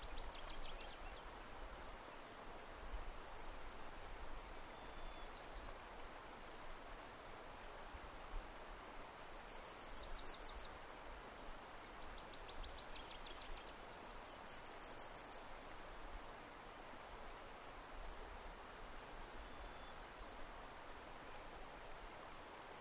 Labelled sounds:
Blackpoll Warbler (Setophaga striata)
- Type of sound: song